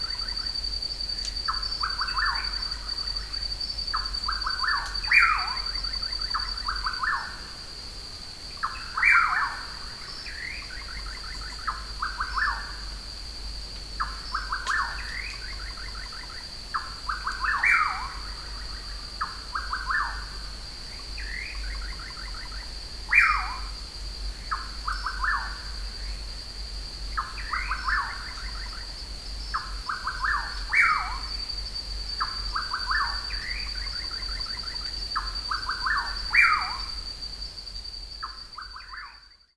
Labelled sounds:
Pauraque (Nyctidromus albicollis)
- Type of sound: song